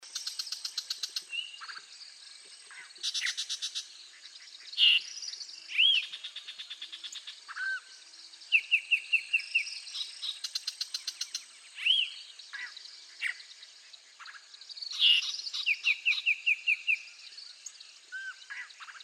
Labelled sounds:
Yellow-breasted Chat (Icteria virens)
- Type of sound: song
- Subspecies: auricollis
- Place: Los Hornos, Cajeme, Sonora, Mexico
- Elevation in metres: 40
- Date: 2018-07-18 05:01
- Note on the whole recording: at least three birds singing at dawn are audible; not seen; formerly I. v. tropicalis